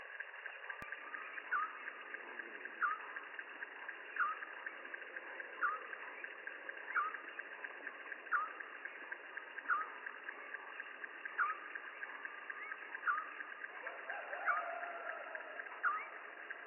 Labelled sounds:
Band-tailed Nighthawk (Nyctiprogne leucopyga)
- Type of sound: call
- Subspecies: majuscula
- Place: Guajará-Mirim, RO, Brazil
- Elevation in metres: 130
- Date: 2014-08-07 05:00
- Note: Shrubby, marshy area along Pacajá river